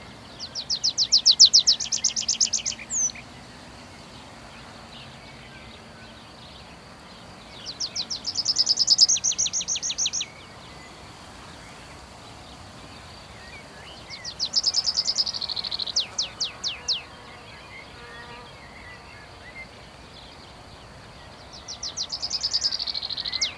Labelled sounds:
Tree Pipit (Anthus trivialis)
- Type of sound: song